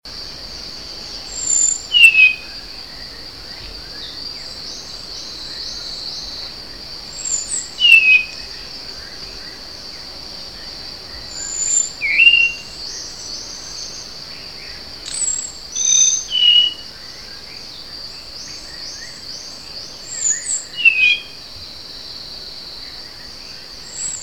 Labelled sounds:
Blue-breasted Blue Flycatcher (Cyornis herioti)
- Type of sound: song
- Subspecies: herioti
- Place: Luzon, Cagayan Province, Isabella, Sierra Madre Mts., Mt. Hamut, Philippines
- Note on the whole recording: I saw a male in response to playback of this song which is the basis for the ID. However, Des Allen told me that Ashy Thrush apprently responded to this cut or one of the other three cuts of this species that I uploaded here